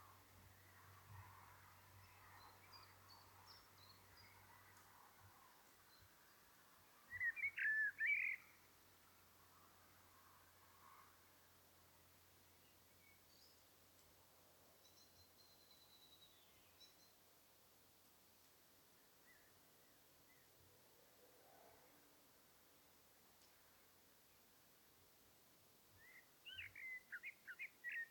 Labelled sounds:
Common Blackbird (Turdus merula)
- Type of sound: song